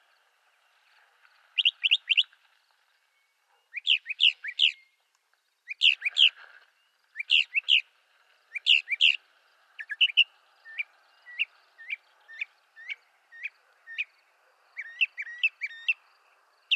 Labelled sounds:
Northern Mockingbird (Mimus polyglottos)
- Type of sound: song